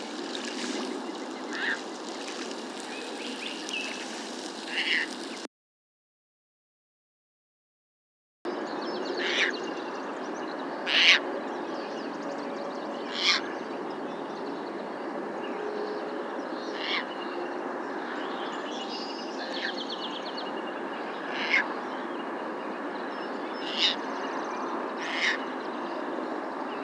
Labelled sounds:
Caspian Tern (Hydroprogne caspia)